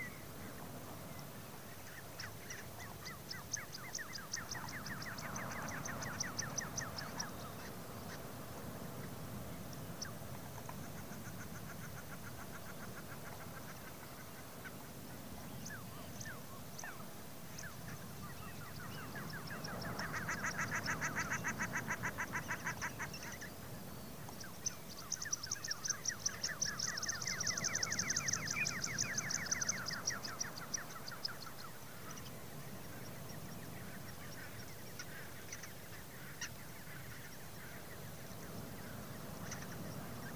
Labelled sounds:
Common Shelduck (Tadorna tadorna)
- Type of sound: nocturnal flight call